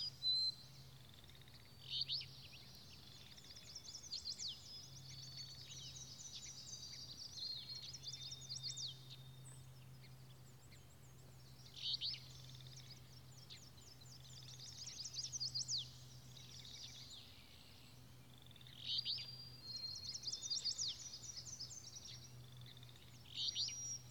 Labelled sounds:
Alder Flycatcher (Empidonax alnorum)
- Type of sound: song